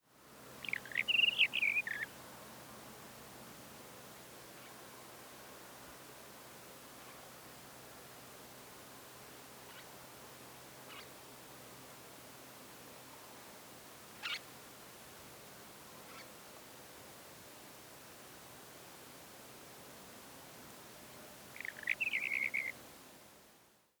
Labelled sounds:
Red-rumped Wheatear (Oenanthe moesta)
- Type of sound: song
- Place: Guetar, Gafsa, Tunisia
- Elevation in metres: 190
- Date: 2016-02-19 09:10